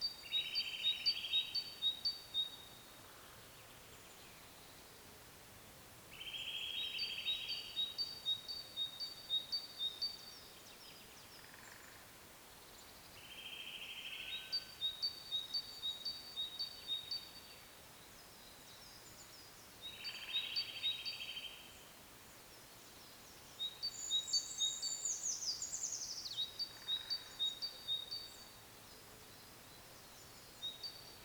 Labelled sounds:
Eurasian Treecreeper (Certhia familiaris)